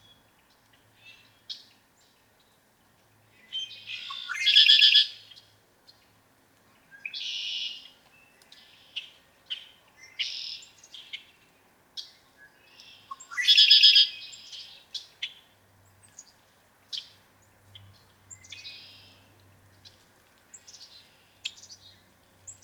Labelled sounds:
Red-winged Blackbird (Agelaius phoeniceus)